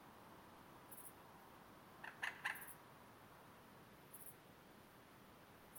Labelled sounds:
Common Moorhen (Gallinula chloropus)
- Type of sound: nocturnal flight call
- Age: adult
- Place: Great Britain (near Malmesbury), Wiltshire, England, United Kingdom
- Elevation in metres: 80
- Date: 2020-09-14 01:49